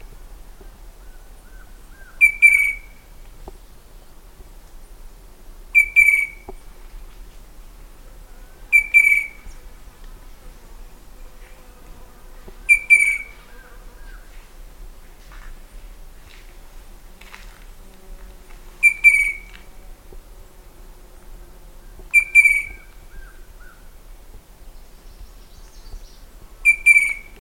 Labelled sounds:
Equatorial Antpitta (Grallaria saturata)
- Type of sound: song
- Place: Santa Rosa de Cabal, Risaralda, Colombia
- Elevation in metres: 2100
- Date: 2016-02-01 10:00